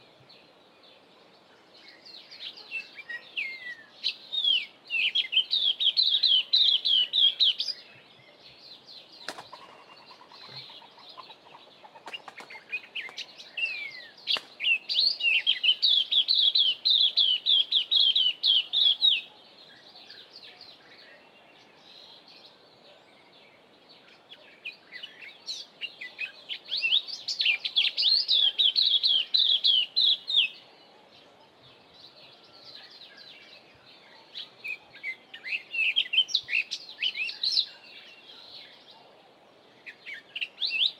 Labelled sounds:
Cape White-eye (Zosterops virens)
- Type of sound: song, subsong
- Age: adult
- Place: Makana Local Municipality (near Grahamstown), Western District, Eastern Cape, South Africa
- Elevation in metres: 600
- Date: 2020-10-22 06:00
- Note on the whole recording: This Cape White-eye was singing in the dawn chorus in spring and mimicking a Fork-tailed Drongo, Cape Robin-chat and a Red-winged Starling at the beginning of some of the song phrases. A quarter of the way through this clip is does a soft subsong